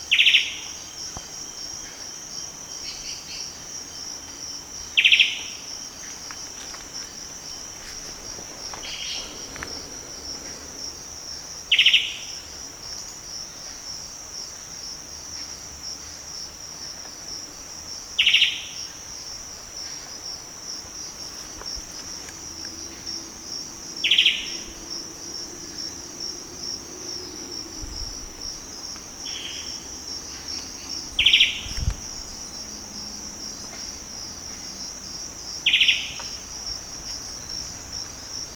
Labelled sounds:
Bay Wren (Cantorchilus nigricapillus)
- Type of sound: song